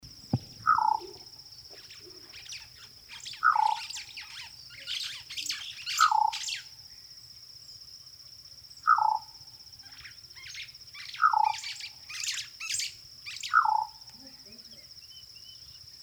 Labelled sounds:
Slate-colored Boubou (Laniarius funebris)
- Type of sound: song
- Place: Ngutuni Lodge, Tsavo East, Kenya
- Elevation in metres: 550
- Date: 2013-11-29 17:00